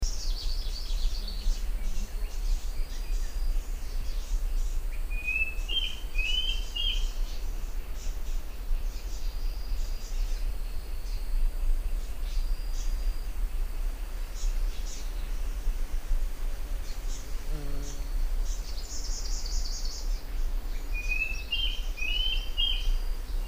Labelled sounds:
Klaas's Cuckoo (Chrysococcyx klaas)
- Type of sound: song
- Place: Ngo-Ketunjia, Northwest, Cameroon
- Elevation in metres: 2321
- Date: 2012-11-20 08:00
- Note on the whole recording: Song from tree (ca. 20m)